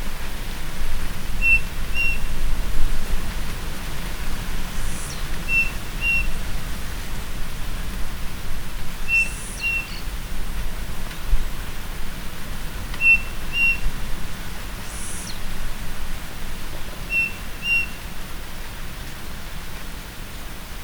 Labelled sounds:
Striped Cuckoo (Tapera naevia)
- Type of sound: song